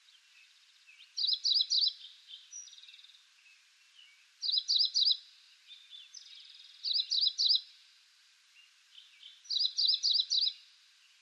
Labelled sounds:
MacGillivray's Warbler (Geothlypis tolmiei)
- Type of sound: song